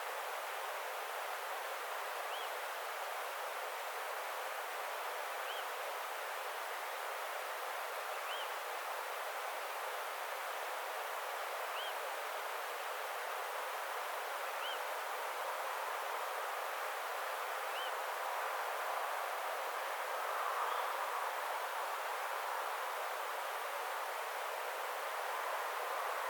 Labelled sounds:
Tawny Owl (Strix aluco)
- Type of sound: song